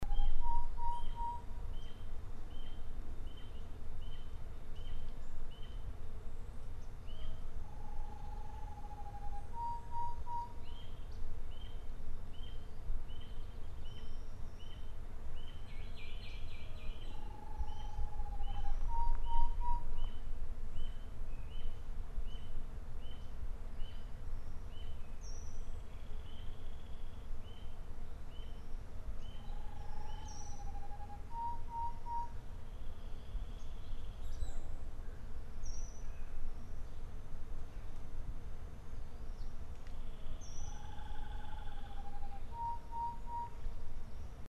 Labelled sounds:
Rufous-and-white Wren (Thryophilus rufalbus)
- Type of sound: song
- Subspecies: minlosi
- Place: Finca Ramírez, vereda Ayacucho, San Cayetano, Norte de Santander, Colombia
- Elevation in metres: 550
- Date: 2009-12-20 07:30